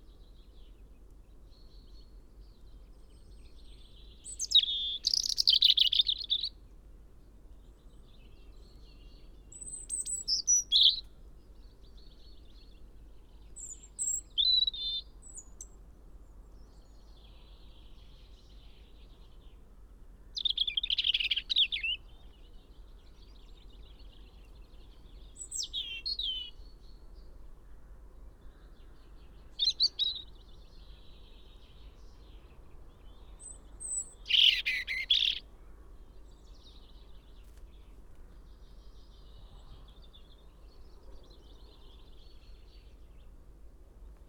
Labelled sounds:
European Robin (Erithacus rubecula)
- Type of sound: song